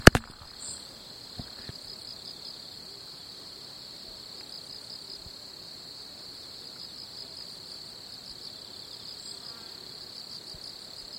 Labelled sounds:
Grey-backed Thrush (Turdus hortulorum)
- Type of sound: call
- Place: Yesan-gun, Chungcheongnam-do, South Korea
- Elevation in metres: 220
- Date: 2014-09-09 07:30
- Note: high pitched call given in flight and while perched